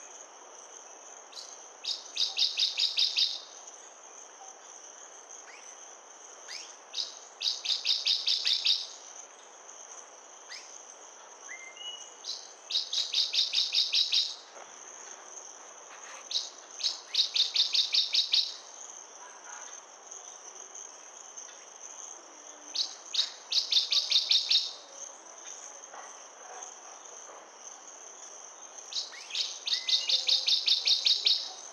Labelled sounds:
Barratt's Warbler (Bradypterus barratti)
- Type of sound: song
- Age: adult
- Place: Mutare, Manicaland Province, Zimbabwe
- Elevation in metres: 1600
- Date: 2019-12-10 16:30
- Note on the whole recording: Bird calling in short phrases from low shrubbery on the edge of a forest in mid summer